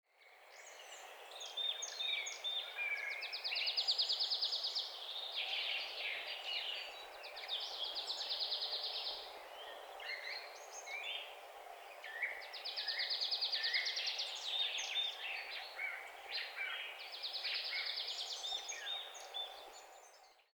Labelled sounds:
Marsh Tit (Poecile palustris)
- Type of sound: call, song
- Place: Gmina Wielbark (near Wyżegi), szczycieński, warmińsko-mazurskie, Poland
- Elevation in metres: 130
- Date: 2015-03-26 12:30